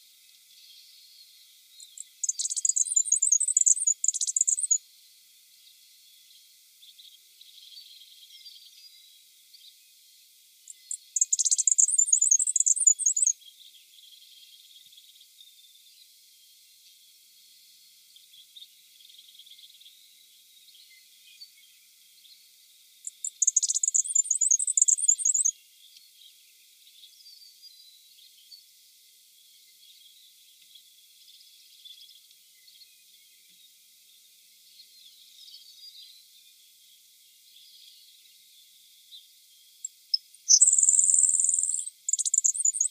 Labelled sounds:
Grasshopper Sparrow (Ammodramus savannarum)
- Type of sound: Song